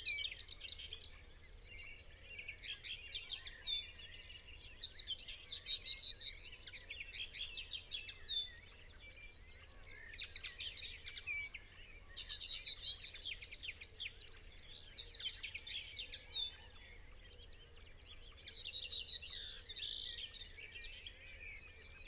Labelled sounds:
Yellowhammer (Emberiza citrinella)
- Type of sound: song